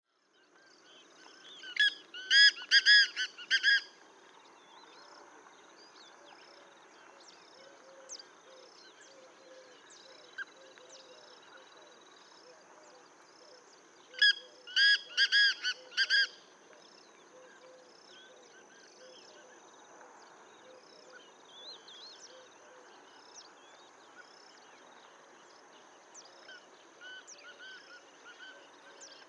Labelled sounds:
Black Francolin (Francolinus francolinus)
- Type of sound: song
- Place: Ali Zaghifar, Dezful Khuzestan Province, Iran
- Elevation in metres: 140
- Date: 2017-04-13 08:58